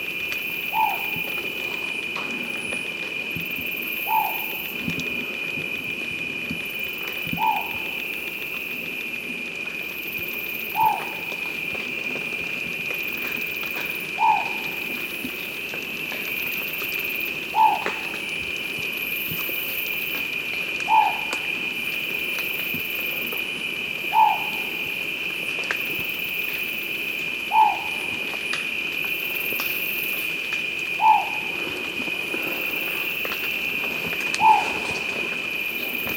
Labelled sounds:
Long-whiskered Owlet (Xenoglaux loweryi)
- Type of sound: call
- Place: ECOAN Lodge, Abra Patricia, Peru
- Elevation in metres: 2300
- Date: 2022-11-14 19:00